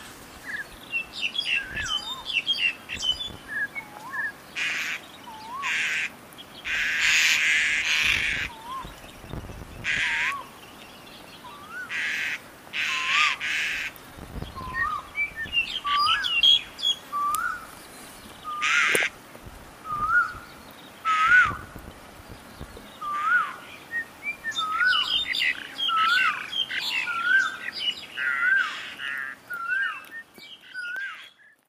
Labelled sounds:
Black-collared Starling (Gracupica nigricollis)